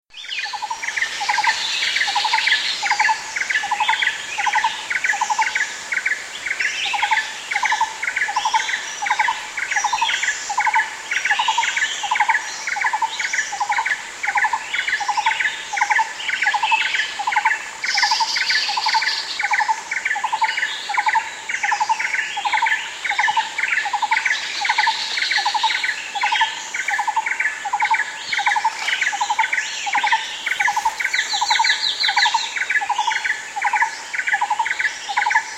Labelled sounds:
Green-eared Barbet (Psilopogon faiostrictus)
- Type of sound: song
- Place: Ban Krang, KM 15-18, Kaeng Krachan NP, Phetchaburi, Thailand
- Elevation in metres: 300
- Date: 2012-02-27
- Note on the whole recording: These two Barbet species seem to be keeping pace